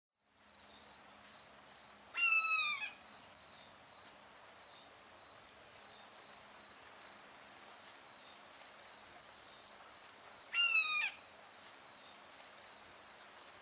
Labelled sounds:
Blue Jay (Cyanocitta cristata)
- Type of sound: call
- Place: River Lakes Conservation Area near Viera, Brevard Co, Florida, United States
- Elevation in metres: 0
- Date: 2015-09-12 08:33
- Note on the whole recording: Red-shouldered Hawk imitation hidden in oaks, I saw it fly out